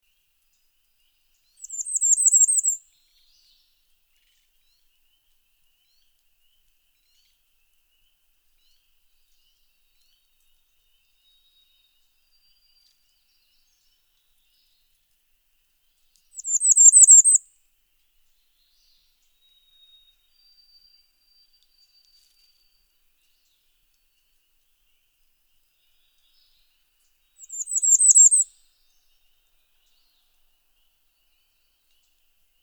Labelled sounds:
Bay-breasted Warbler (Setophaga castanea)
- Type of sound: song
- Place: Beardsley Brook Road, Aroostook Co., Maine, United States
- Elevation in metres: 230
- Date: 2011-05-29 19:10